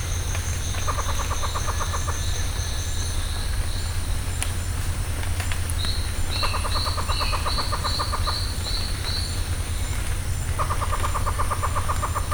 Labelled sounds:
Slaty-tailed Trogon (Trogon massena)